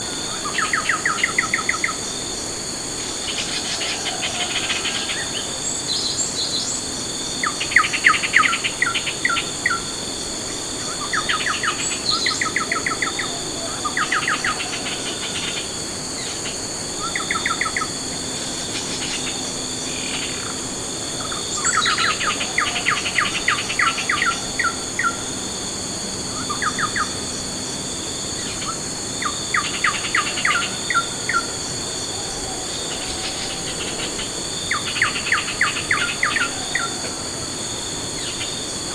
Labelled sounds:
Bold-striped Tit-Babbler (Mixornis bornensis)
- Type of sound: call
- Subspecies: javanicus
- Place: Sumur, Kabupaten Pandeglang, Banten, Indonesia
- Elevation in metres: 10
- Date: 2010-12-12 07:30